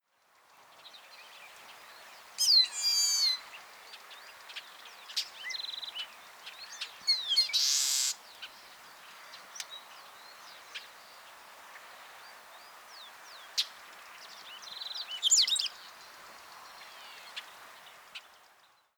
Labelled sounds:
Yellow-winged Blackbird (Agelasticus thilius)
- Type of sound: song
- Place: Tranque La Cadellada, Batuco, Región Metropolitana, Chile
- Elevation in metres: 500
- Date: 2015-09-18 16:00